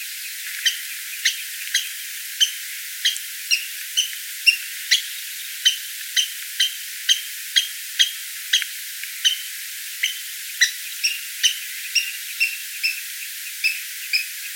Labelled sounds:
Water Rail (Rallus aquaticus)
- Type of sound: call
- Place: Campo de Belchite (near Belchite), Zaragoza, Aragón, Spain
- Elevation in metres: 260
- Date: 2015-04-23 19:00